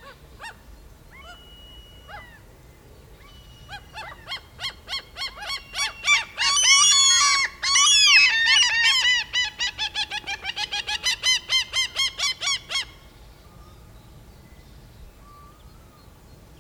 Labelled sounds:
Common Gull (Larus canus)
- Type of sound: call